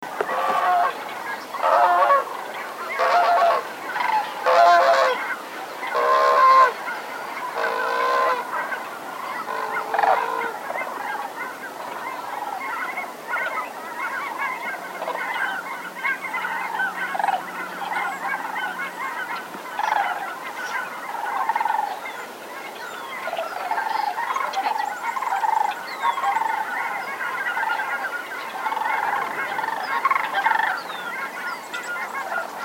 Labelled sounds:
Sandhill Crane (Antigone canadensis)
- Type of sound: call
- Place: NW Oak Island Rd, Sauvie Island, Multnomah County, Oregon, United States
- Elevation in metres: 10
- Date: 2019-02-10 13:17